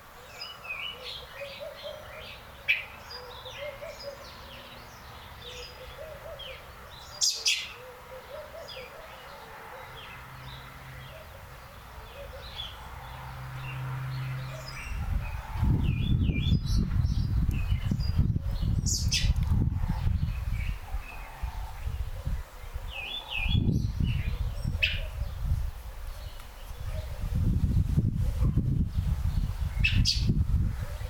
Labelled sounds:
Karoo Thrush (Turdus smithi)
- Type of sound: call
- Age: juvenile
- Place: Fleurdal, Bloemfontein, Free State, South Africa
- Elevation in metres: 1400
- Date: 2022-01-01 18:00
- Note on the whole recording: Juvenile contact call